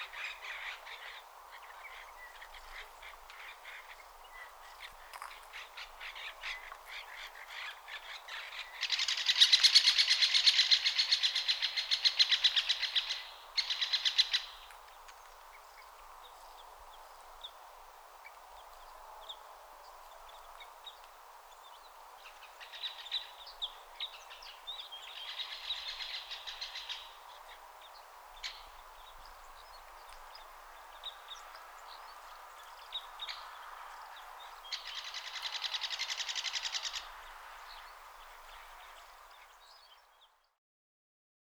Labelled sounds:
Great Spotted Woodpecker (Dendrocopos major)